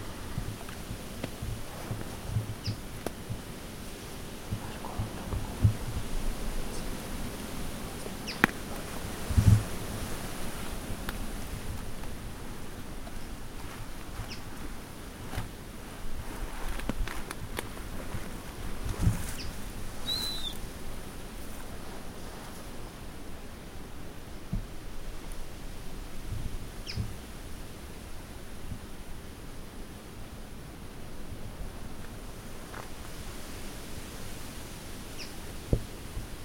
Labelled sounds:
Ash-colored Tapaculo (Myornis senilis)
- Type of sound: call